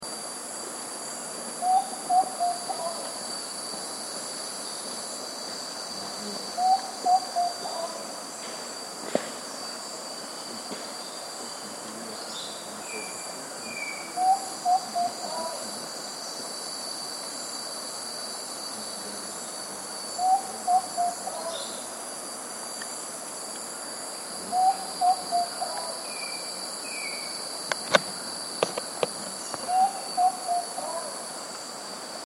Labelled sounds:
Short-billed Pigeon (Patagioenas nigrirostris)
- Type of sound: song
- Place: Limbo Hunt Club Plot, Pipeline Road (Camino del Oleoducto); Colon Province, Republic of Panama, Panama
- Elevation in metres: 140
- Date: 2012-08-07 09:00